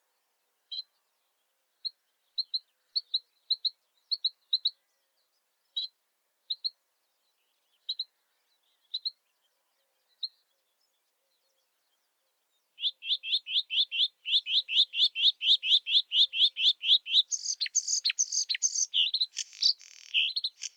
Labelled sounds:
Bluethroat (Luscinia svecica)
- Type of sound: song
- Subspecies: cyanecula
- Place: Celles, Hainaut, Région wallonne, Belgium
- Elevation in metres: 20
- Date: 2015-05-22 06:00